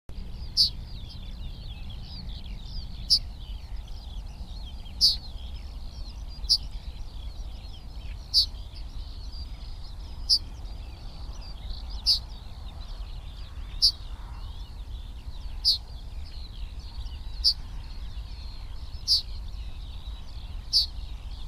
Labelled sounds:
Yellowhammer (Emberiza citrinella)
- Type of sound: call
- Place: Brandenburg (near Heidesee), Brandenburg, Germany
- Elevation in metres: 30
- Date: 2017-07-07 05:40